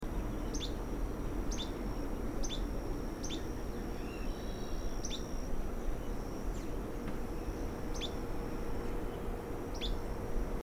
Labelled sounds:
Least Flycatcher (Empidonax minimus)
- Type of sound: call, song
- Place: Mexico Minatitlan, refineria de SAnta Alejandrina, Veracruz, Mexico
- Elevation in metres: 40
- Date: 2013-04-16 08:00